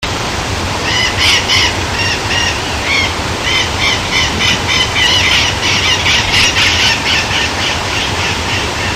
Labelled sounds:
Austral Parakeet (Enicognathus ferrugineus)
- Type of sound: song
- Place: Reserva Nacional Altos de Lircay, VII Region., Chile
- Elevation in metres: 500
- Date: 2003-01-05 00:03